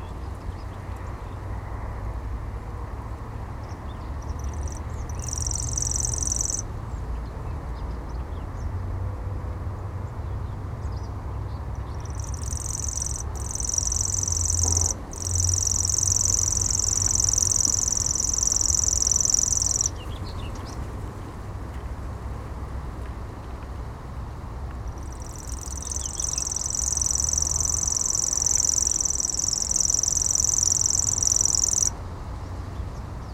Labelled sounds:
Common Grasshopper Warbler (Locustella naevia)
- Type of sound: song